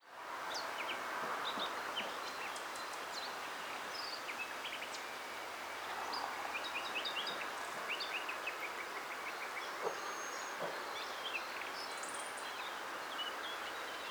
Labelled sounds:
Common Nightingale (Luscinia megarhynchos)
- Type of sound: song
- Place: Cagnac-les-Mines, Tarn, Occitanie, France
- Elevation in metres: 320
- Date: 2017-04-01 16:50